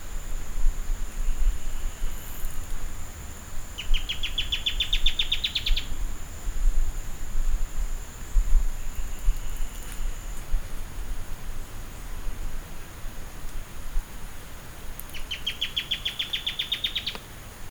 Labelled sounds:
Pacific Antwren (Myrmotherula pacifica)
- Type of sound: song